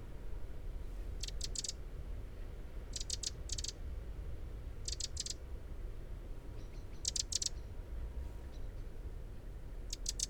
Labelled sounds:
Eurasian Wren (Troglodytes troglodytes)
- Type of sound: call